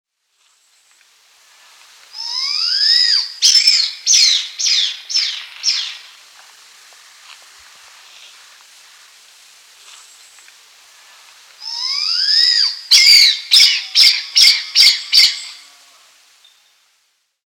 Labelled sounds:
Blood Pheasant (Ithaginis cruentus)
- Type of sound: call
- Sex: male
- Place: Ura-Sheltang La, Bhutan
- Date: 2001-04-17